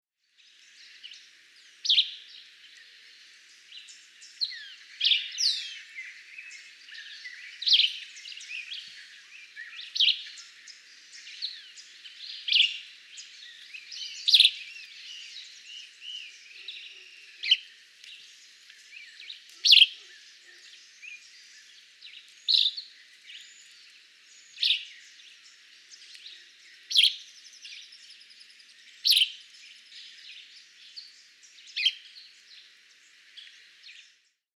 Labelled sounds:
Yellow-green Vireo (Vireo flavoviridis)
- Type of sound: song
- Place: Guacimo road north of Tarcoles river, Puntarenas, Costa Rica
- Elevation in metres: 10
- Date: 2010-03-24 07:00